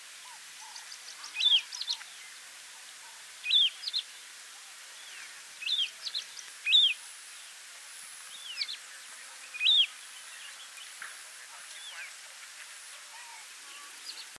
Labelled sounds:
Yellow-throated Longclaw (Macronyx croceus)
- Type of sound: call